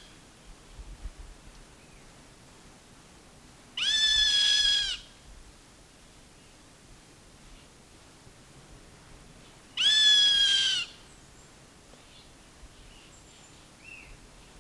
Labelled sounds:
White-throated Hawk (Buteo albigula)
- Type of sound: call